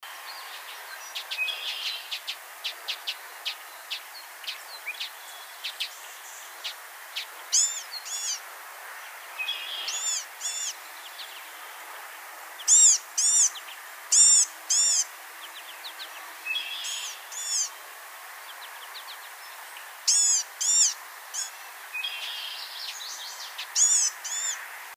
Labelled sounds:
Blue-grey Gnatcatcher (Polioptila caerulea)
- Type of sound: Scold, call
- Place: Elsen's Hill, DuPage County, Illinois, United States
- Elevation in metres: 240
- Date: 2016-05-06 06:57